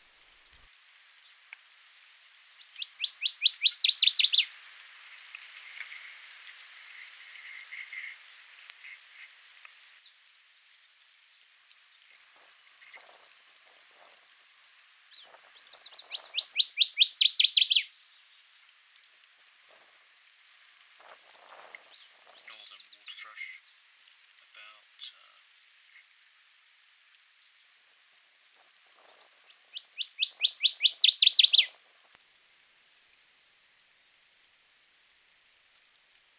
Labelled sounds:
Northern Waterthrush (Parkesia noveboracensis)
- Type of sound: song